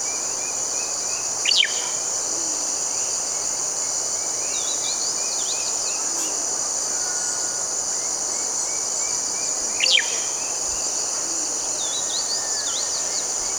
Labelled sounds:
Philippine Eagle (Pithecophaga jefferyi)
- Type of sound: call